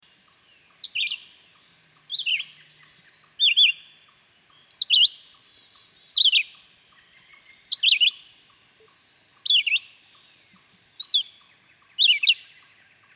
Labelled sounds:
Red-eyed Vireo (Vireo olivaceus)
- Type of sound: song
- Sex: male
- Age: adult
- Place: Lancy Brook Wetlands Brookline / Mason, Hillsborough County, New Hampshire, United States
- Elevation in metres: 110
- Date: 2020-05-25 08:30